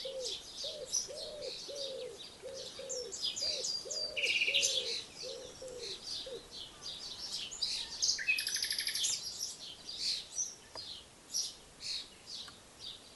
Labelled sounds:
House Sparrow (Passer domesticus)